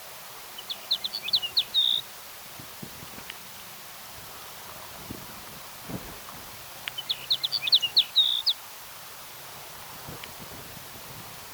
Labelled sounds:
Bell's Sparrow (Artemisiospiza belli)
- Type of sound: song